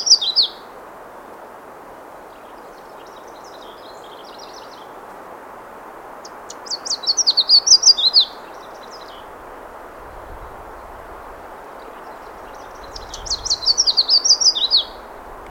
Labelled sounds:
Red-faced Warbler (Cardellina rubrifrons)
- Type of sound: song